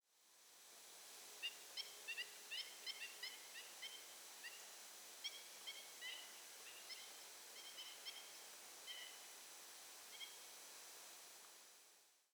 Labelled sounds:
Black-winged Stilt (Himantopus himantopus)
- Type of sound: nocturnal flight call
- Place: Baix Ebre (near L'Ametlla de Mar), Tarragona, Catalunya, Spain
- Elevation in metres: 20
- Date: 2023-06-16 01:02